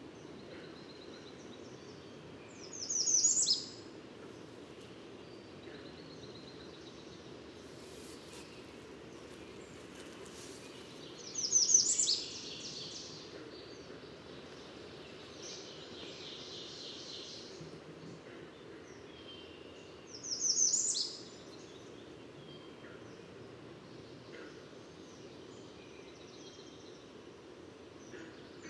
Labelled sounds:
American Redstart (Setophaga ruticilla)